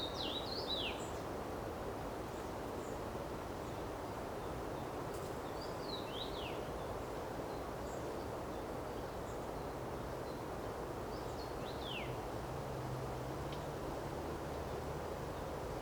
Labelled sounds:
Common Rosefinch (Carpodacus erythrinus)
- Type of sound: song